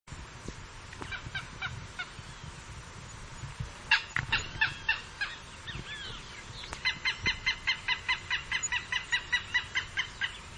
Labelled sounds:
Southern Lapwing (Vanellus chilensis)
- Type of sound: alarm call, call
- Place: Guaraúnos, Benítez, Sucre (Klaus Muller´s farm), Venezuela
- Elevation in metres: 20
- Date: 2004-12-09 15:00